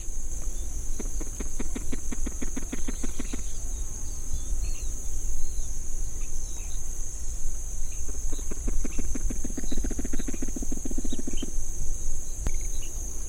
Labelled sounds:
Spotted Rail (Pardirallus maculatus)
- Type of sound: song
- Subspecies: maculatus
- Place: Arari, Maranhao, Brazil
- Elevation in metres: 10
- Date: 2013-01-21 06:00
- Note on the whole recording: paddyfields, adult calling to chick which eventually swam across a narrow channel